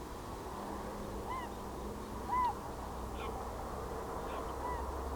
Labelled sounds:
Tundra Swan (Cygnus columbianus)
- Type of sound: nocturnal flight call
- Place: Tjele, Viborg Municipality, Central Denmark Region, Denmark
- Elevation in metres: 10
- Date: 2021-11-17 17:00